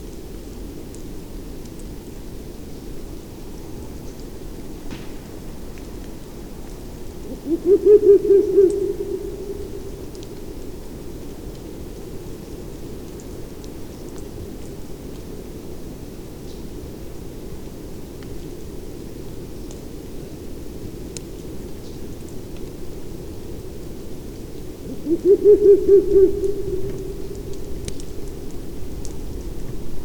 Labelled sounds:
Ural Owl (Strix uralensis)
- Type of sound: alarm call